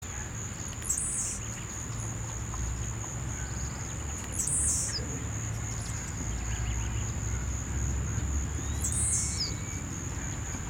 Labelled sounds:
Blue-black Grassquit (Volatinia jacarina)
- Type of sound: song
- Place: Arenal Observatory Lodge, Fortuna, Costa Rica
- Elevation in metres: 260
- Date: 2017-01-13 06:00